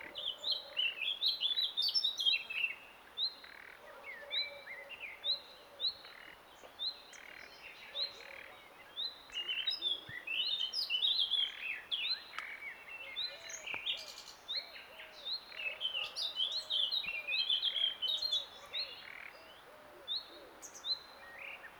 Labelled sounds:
Common Nightingale (Luscinia megarhynchos)
- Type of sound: alarm call
- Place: Gmina Słomniki (near Czechy), krakowski, Małopolskie, Poland
- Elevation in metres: 220
- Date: 2022-06-11 07:00